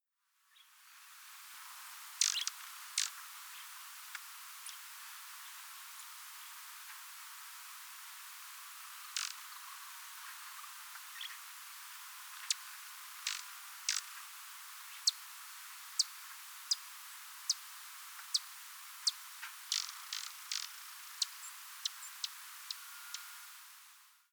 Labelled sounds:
Sparkling Violetear (Colibri coruscans)
- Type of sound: call, territory call
- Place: Putre, Chile
- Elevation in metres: 3500
- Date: 2019-08-04 16:00